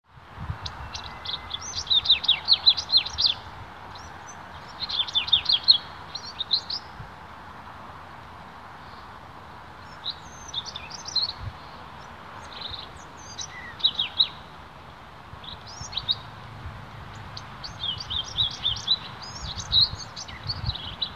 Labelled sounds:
Bewick's Wren (Thryomanes bewickii)
- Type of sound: song
- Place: Saanichton, British Columbia, Canada
- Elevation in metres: 60
- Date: 2018-08-20 09:30